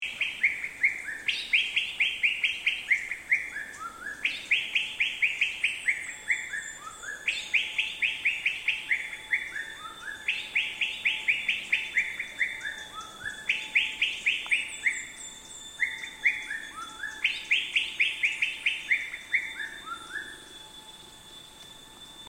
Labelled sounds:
Philippine Fairy-bluebird (Irena cyanogastra)
- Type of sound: song
- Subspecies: hoogstraali
- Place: Mindanao; Zamboanga, Cabo Negro, Philippines
- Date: 2009-12-09
- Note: Previously published on AVoCet as AV8104. Certainty: 100%. ID determined by: not specifically indicated; recordist normally sees birds recorded and indicates if any question. GPS: estimate